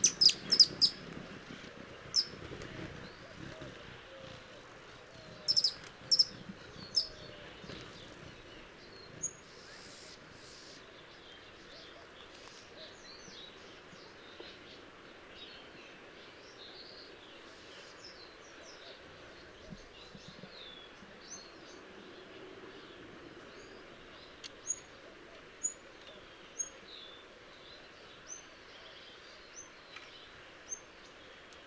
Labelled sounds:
Blue-throated Mountaingem (Lampornis clemenciae)